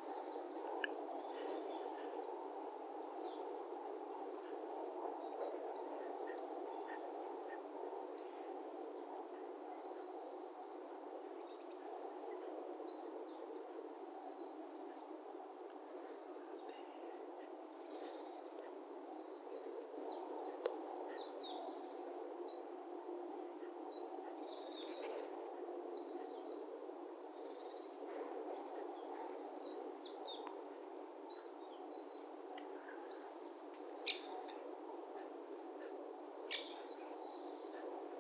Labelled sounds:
Short-toed Treecreeper (Certhia brachydactyla)
- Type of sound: call